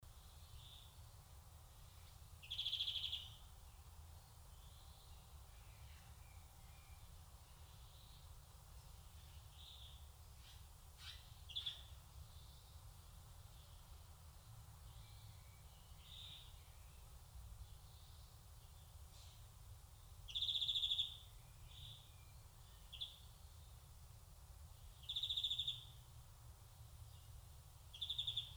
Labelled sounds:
European Greenfinch (Chloris chloris)
- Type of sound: song
- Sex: male
- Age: adult
- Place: Córdoba, Córdoba, Andalucía, Spain
- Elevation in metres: 130
- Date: 2018-03-26
- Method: in the hand
- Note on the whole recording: grabado en mi patio. el motivo de la presencia de tantas especies de aves en mi casa es que al lado hahy un palacio antiguo con una gran zona ajardinada